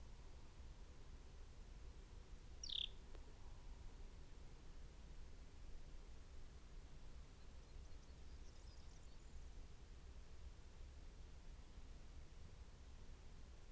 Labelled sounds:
Eurasian Skylark (Alauda arvensis)
- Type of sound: call, flight call
- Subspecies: arvensis
- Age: adult
- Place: Ryedale District (near West Lutton), North Yorkshire, England, United Kingdom
- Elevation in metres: 120
- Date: 2021-07-20 07:12
- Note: Skylark call ... trill ... dpa 4060s in parabolic to MixPre3 ... not edited ... background noise